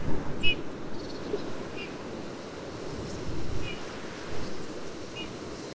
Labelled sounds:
Eurasian Bullfinch (Pyrrhula pyrrhula)
- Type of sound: call
- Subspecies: pyrrhula
- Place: Werbeliner See, Sachsen, Germany
- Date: 2018-01-15